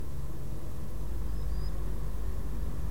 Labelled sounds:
Common Sandpiper (Actitis hypoleucos)
- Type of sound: flight call, nocturnal flight call
- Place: Bempton, East Riding of Yorkshire, England, United Kingdom
- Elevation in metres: 70
- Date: 2023-05-17 22:15